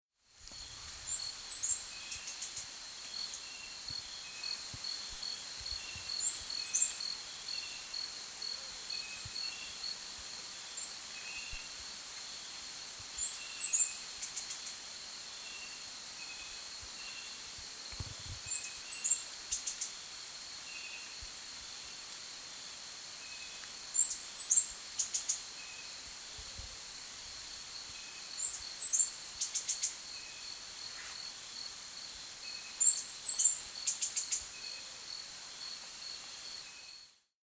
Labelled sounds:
Chestnut-capped Brushfinch (Arremon brunneinucha)
- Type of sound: song
- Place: Bosque Bremen, Quindio, Colombia
- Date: 2010-01-03 11:00